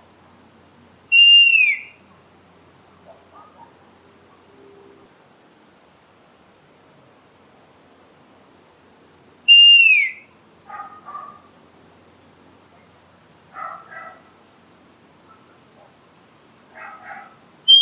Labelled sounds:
Striped Owl (Asio clamator)